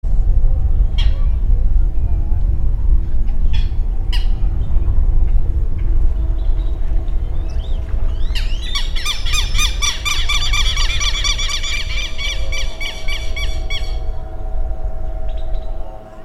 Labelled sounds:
Southern Lapwing (Vanellus chilensis)
- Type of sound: alarm call
- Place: Provincia de Guanacaste, Costa Rica
- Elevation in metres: 10
- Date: 2017-01-18 06:00